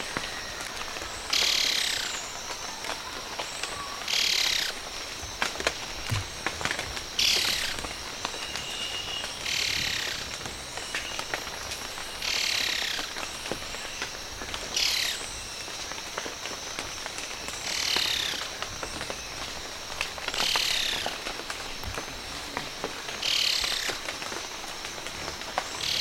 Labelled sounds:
Common Scale-backed Antbird (Willisornis poecilinotus)